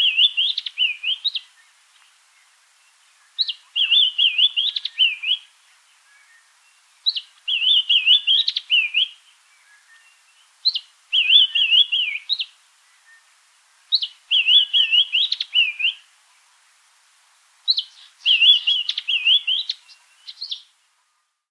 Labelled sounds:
White-browed Scrub Robin (Cercotrichas leucophrys)
- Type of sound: song